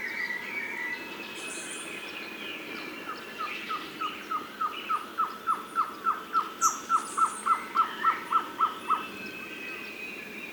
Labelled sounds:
Surucua Trogon (Trogon surrucura)
- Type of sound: song